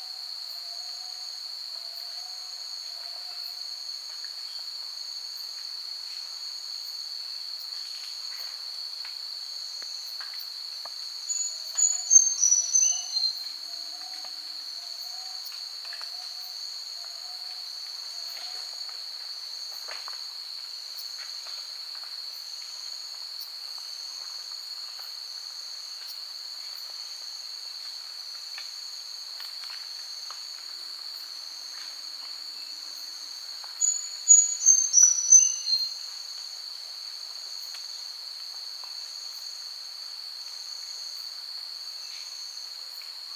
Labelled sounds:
Rufous Fantail (Rhipidura rufifrons)
- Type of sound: song